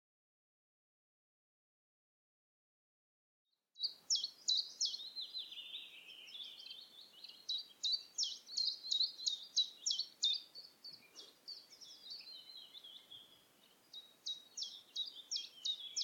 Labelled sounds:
Common Chiffchaff (Phylloscopus collybita)
- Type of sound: song
- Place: Gmina Zakliczyn (near Borowa), tarnowski, Małopolskie, Poland
- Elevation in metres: 360
- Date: 2022-05-29 19:30